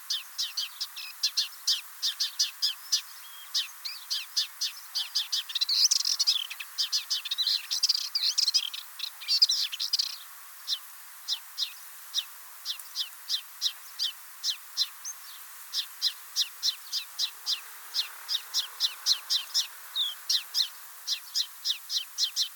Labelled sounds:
Melodious Warbler (Hippolais polyglotta)